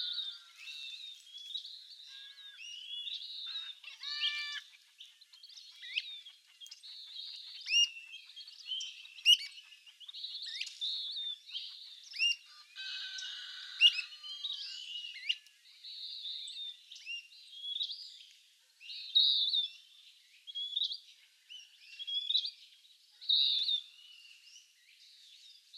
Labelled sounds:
Western Wood Pewee (Contopus sordidulus)